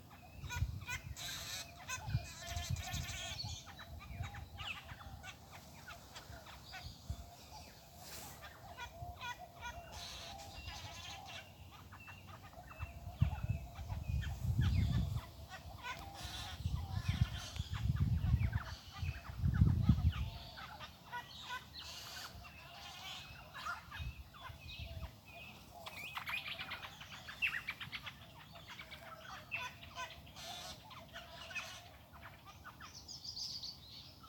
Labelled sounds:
Spangled Drongo (Dicrurus bracteatus)
- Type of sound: song
- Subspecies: baileyi
- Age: adult
- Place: East Point, Darwin Municipality, Northern Territory, Australia
- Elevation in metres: 20
- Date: 2021-10-28 07:19